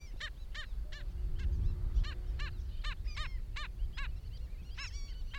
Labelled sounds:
Black Skimmer (Rynchops niger)
- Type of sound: alarm call
- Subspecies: intercedens
- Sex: female, male
- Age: adult
- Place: Bancos del caraballo, Argentina
- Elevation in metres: 0
- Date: 2020-12-27 06:30